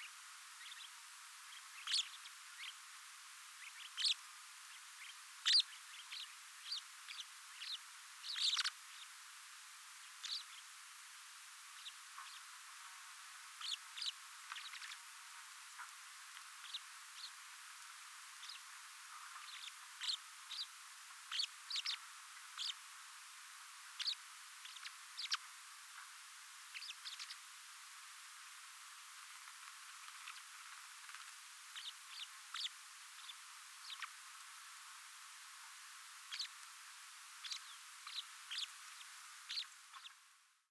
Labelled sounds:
Mountain Parakeet (Psilopsiagon aurifrons)